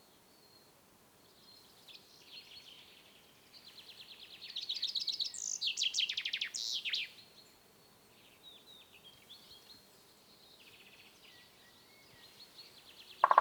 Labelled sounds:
Great Spotted Woodpecker (Dendrocopos major)
- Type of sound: drumming